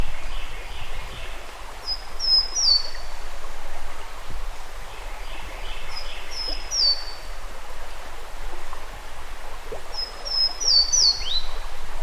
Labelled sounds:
Swainson's Warbler (Limnothlypis swainsonii)
- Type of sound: song
- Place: Schoolhouse Gap Trail (0.15miles from the trailhead), Great Smoky Mountains NP, Tennessee, United States
- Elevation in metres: 480
- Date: 2013-06-20 06:45